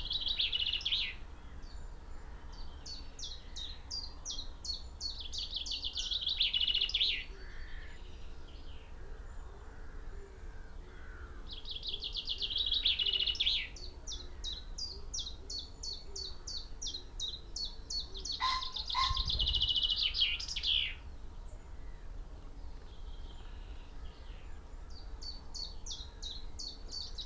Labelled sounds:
Carrion Crow (Corvus corone)